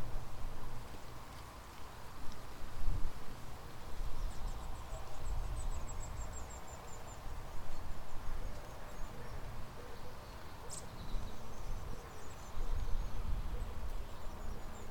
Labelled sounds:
Eurasian Nuthatch (Sitta europaea)